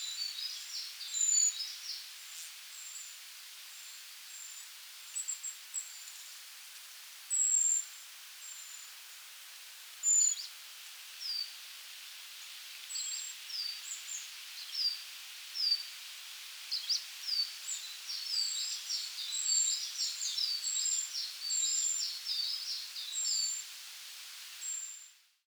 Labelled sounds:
Eurasian Treecreeper (Certhia familiaris)
- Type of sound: call